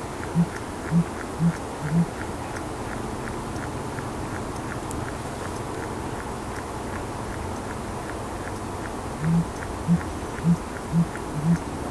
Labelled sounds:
Sooty Grouse (Dendragapus fuliginosus)
- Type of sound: song